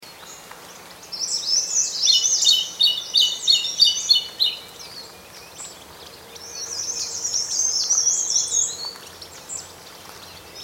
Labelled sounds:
Zappey's Flycatcher (Cyanoptila cumatilis)
- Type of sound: song
- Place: hill park above Pingwu, Sichuan, China
- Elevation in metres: 1400
- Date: 2014-07-20 08:05
- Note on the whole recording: Male perched high up (at about 3/4th of the tree) in a deciduous tree next to the road. Very misty weather after a light rainshower. Song reminded me of a (European) Song Thrush. Recorded with internal microphone of Edirol R09-HR